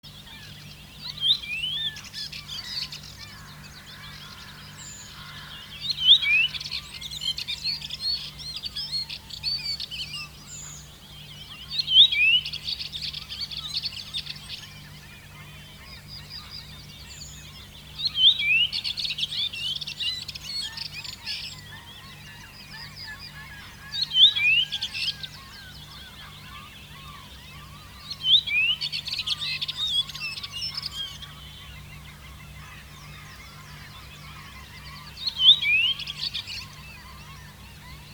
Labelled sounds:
Redwing (Turdus iliacus)
- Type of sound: song
- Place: Zapolyarnyy rayon, Nenetskiy, Russian Federation
- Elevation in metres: 0
- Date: 2017-06-22 22:30